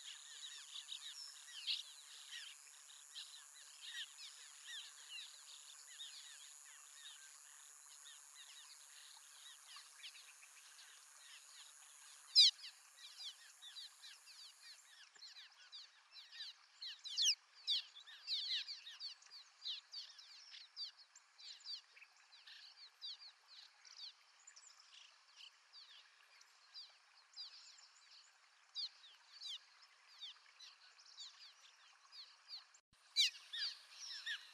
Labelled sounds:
American Cliff Swallow (Petrochelidon pyrrhonota)
- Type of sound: call